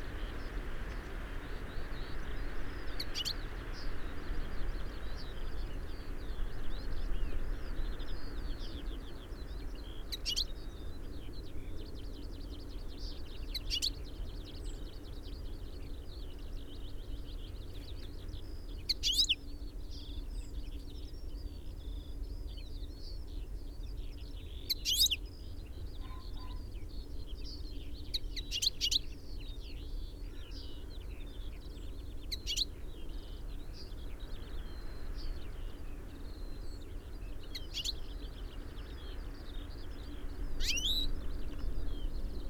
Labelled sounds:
European Goldfinch (Carduelis carduelis)
- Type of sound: call